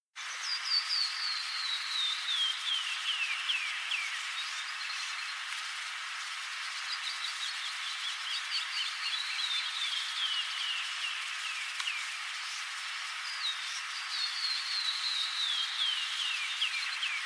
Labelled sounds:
Canyon Wren (Catherpes mexicanus)
- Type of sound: song
- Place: Palm Canyon, Kofa Mountains, Kofa National Wildlife Refuge, Yuma County, Arizona, United States
- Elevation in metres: 750
- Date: 2015-07-04 09:00
- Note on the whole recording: Several singing birds in canyon with steep, tall cliffs